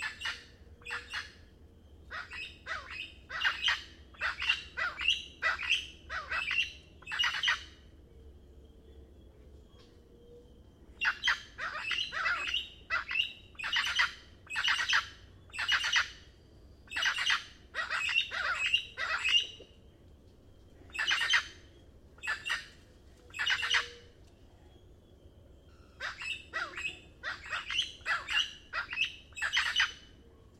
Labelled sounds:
Red-lored Amazon (Amazona autumnalis)
- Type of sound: song